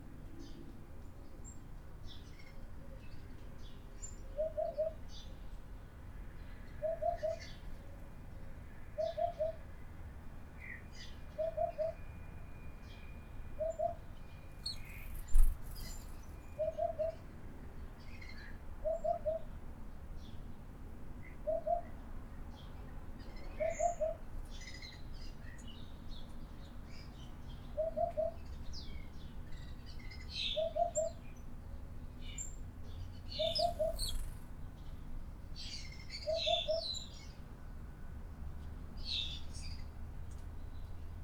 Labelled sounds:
Eurasian Hoopoe (Upupa epops)
- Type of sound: dawn song, song
- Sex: male
- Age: adult
- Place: Almansil (near Faro), Loulé, Faro District, Portugal
- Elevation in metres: 0
- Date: 2022-09-27 07:21